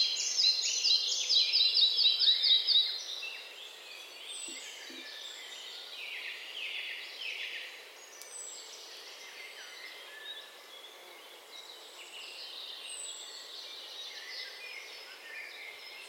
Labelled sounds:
Red-breasted Flycatcher (Ficedula parva)